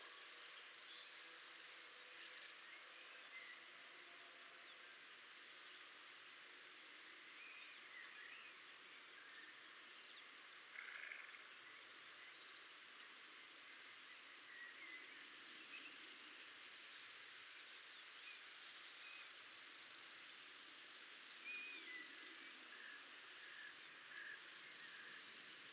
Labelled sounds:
Common Grasshopper Warbler (Locustella naevia)
- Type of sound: song